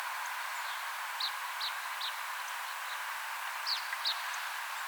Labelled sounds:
Richard's Pipit (Anthus richardi)
- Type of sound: call
- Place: Baikal Ringing Station, Tankhoy, Irkutsk, Russian Federation
- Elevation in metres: 440
- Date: 2018-05-23 07:50